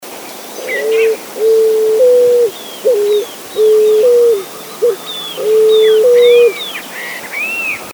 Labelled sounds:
West Peruvian Dove (Zenaida meloda)
- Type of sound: song
- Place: Parque Nacional Machalilla, Manabí, Ecuador
- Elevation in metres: 5
- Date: 2001-07-29 07:00